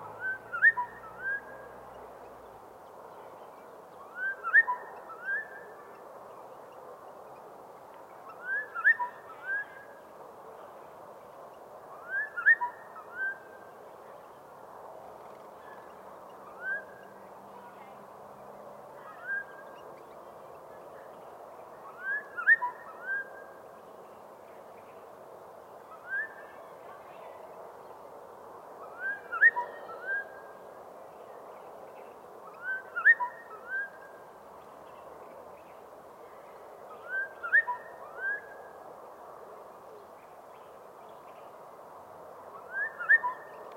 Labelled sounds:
Southern Boubou (Laniarius ferrugineus)
- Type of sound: call